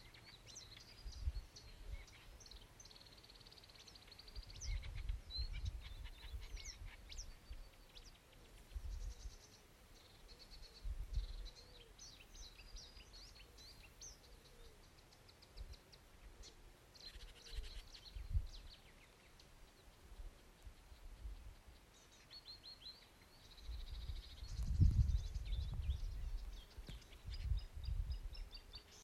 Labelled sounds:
Marsh Warbler (Acrocephalus palustris)
- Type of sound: song